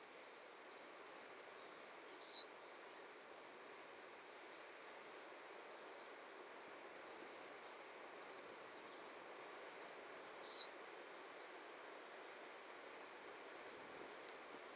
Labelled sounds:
Pine Bunting (Emberiza leucocephalos)
- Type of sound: call